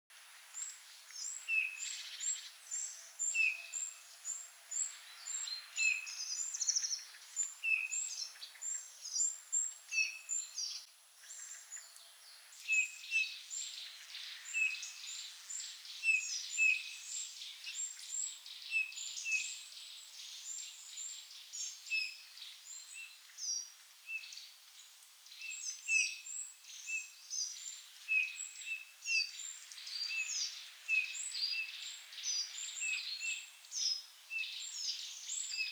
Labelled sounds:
Eurasian Bullfinch (Pyrrhula pyrrhula)
- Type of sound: call, social call
- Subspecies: europaea
- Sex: female, male
- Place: Hagenheimer Wald Süd (near Hofstetten), Landsberg, Oberbayern, Bayern, Germany
- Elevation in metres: 700
- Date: 2015-08-27 09:09
- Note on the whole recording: in a mixed forest, 4 or 5 Bullfinches, probably a family group, contacting each other from different distances. Shortened